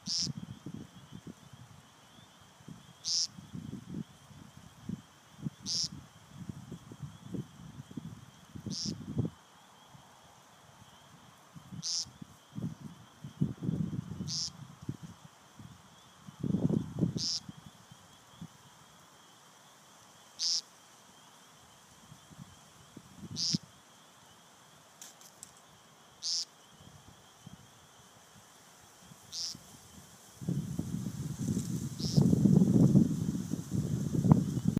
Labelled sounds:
American Woodcock (Scolopax minor)
- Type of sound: call